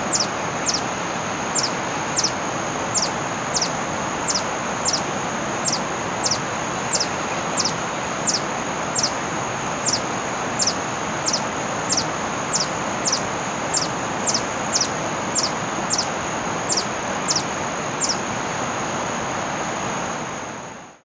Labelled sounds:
Planalto Hermit (Phaethornis pretrei)
- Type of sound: song